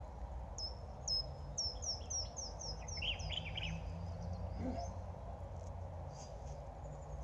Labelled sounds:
Short-toed Treecreeper (Certhia brachydactyla)
- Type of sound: song
- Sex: male
- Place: BenAhmed Forest Parc (Ben Ahmed), Settat Province, Casablanca-Settat, Morocco
- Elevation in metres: 650
- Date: 2022-11-07 07:00